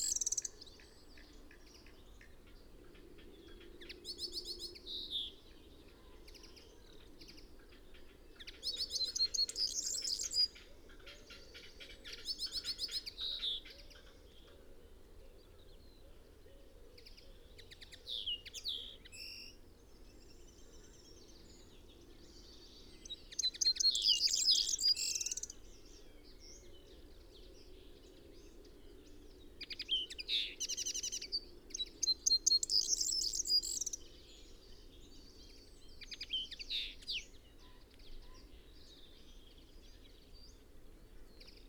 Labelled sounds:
Corn Bunting (Emberiza calandra)
- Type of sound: song